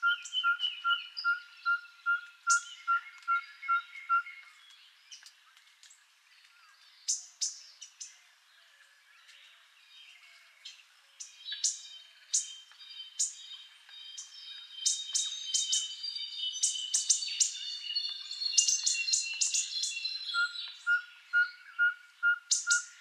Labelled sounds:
Colima Pygmy Owl (Glaucidium palmarum)
- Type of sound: song